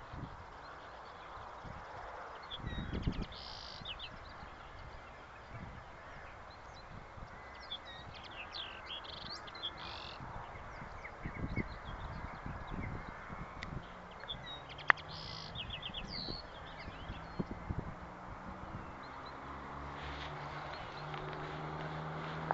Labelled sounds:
Common Linnet (Linaria cannabina)
- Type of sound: song